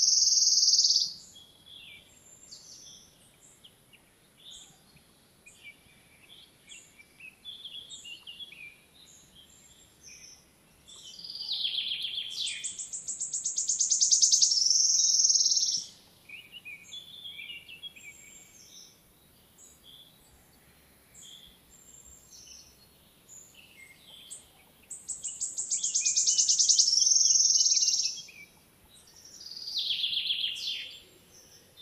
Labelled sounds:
Wood Warbler (Phylloscopus sibilatrix)
- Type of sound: song